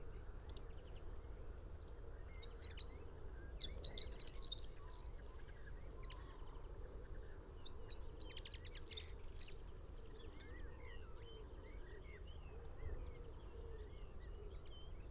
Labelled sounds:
Corn Bunting (Emberiza calandra)
- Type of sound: song
- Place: Ryedale District (near Helperthorpe), North Yorkshire, England, United Kingdom
- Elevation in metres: 90
- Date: 2016-03-29 06:05